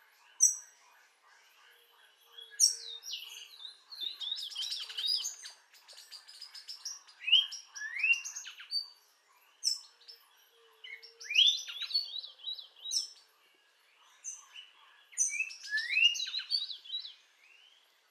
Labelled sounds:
Cinnamon-bellied Saltator (Saltator grandis)